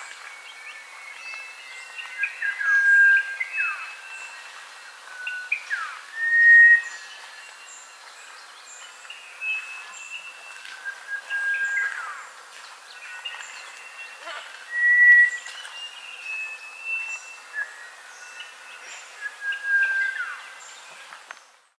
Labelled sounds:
Brown Illadopsis (Illadopsis fulvescens)
- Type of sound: song